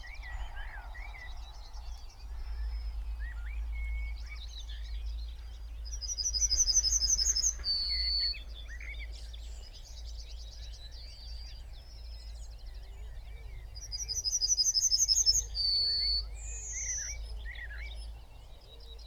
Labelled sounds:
Yellowhammer (Emberiza citrinella)
- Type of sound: song